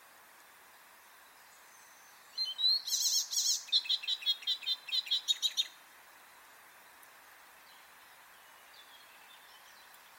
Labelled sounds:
Icterine Warbler (Hippolais icterina)
- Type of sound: song